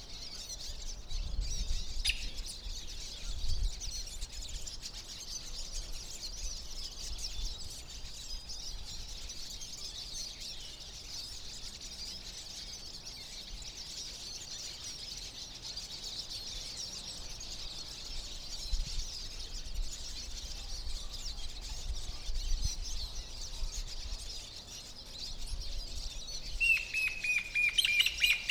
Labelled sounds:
Hooded Siskin (Spinus magellanicus)